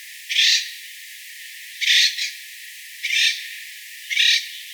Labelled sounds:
Acorn Woodpecker (Melanerpes formicivorus)
- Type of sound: call
- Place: Bear Canyon Picnic Area, Mount Lemmon, Pima County, Arizona, United States
- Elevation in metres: 1800
- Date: 2015-09-14 14:00